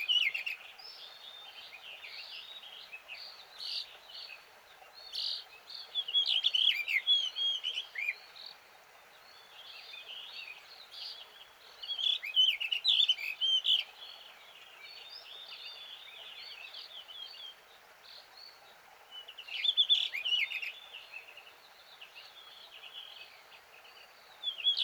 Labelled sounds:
Blue Rock Thrush (Monticola solitarius)